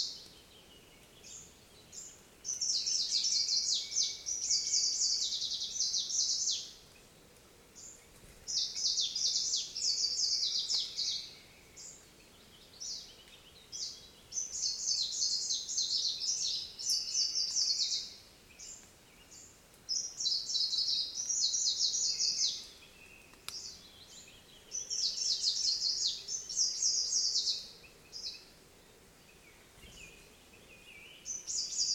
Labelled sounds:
Greenish Warbler (Phylloscopus trochiloides)
- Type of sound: song